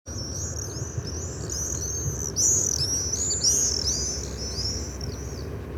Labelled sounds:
Common Swift (Apus apus)
- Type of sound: flight call
- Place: Carrickmacross, Monaghan, County Monaghan, Ireland
- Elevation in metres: 40
- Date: 2022-07-15 21:00